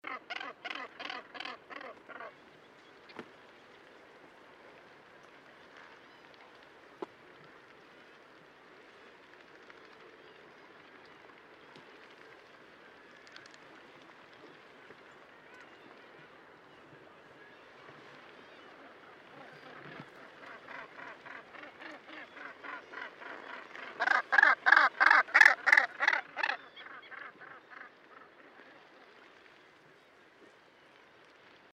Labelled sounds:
Northern Gannet (Morus bassanus)
- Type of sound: call
- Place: Bempton Cliffs, Flamborough Head, Northumberland, United Kingdom
- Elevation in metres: 40
- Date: 2016-06-12 13:00